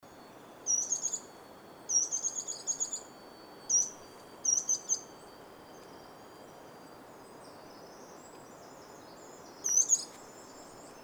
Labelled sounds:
Taiwan Fulvetta (Fulvetta formosana)
- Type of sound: call
- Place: Alishan Township, Chiayi County, Taiwan
- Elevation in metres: 3200
- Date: 2012-06-28 05:45
- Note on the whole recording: possibly alarm call